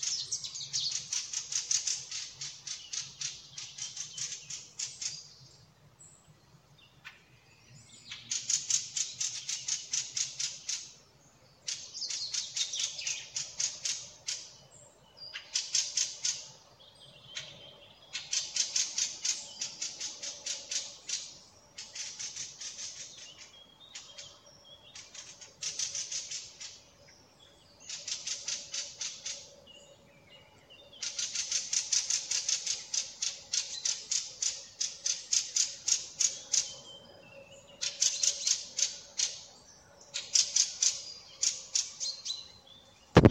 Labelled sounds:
Fieldfare (Turdus pilaris)